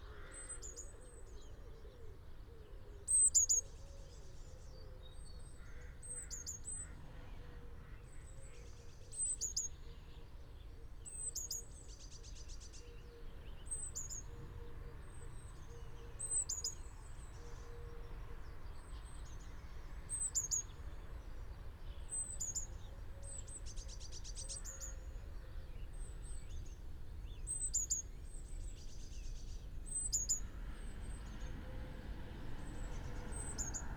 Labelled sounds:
Great Tit (Parus major)
- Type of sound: call